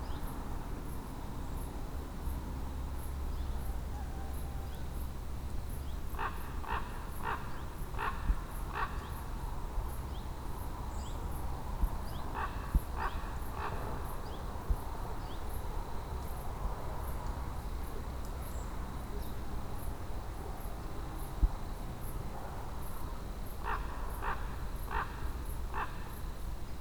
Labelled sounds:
Northern Raven (Corvus corax)
- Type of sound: call